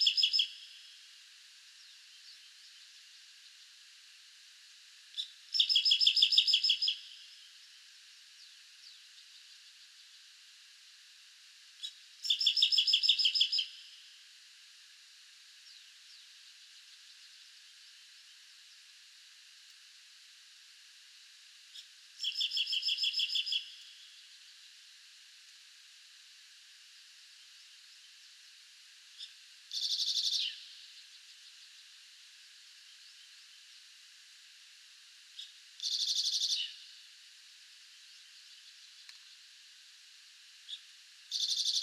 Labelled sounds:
Canyon Towhee (Melozone fusca)
- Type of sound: dawn song